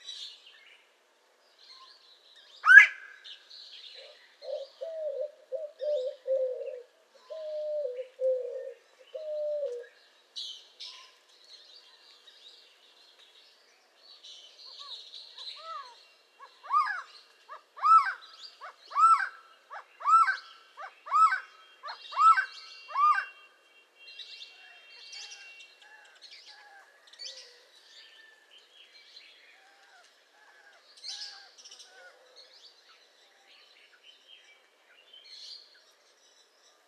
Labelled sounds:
Elegant Quail (Callipepla douglasii)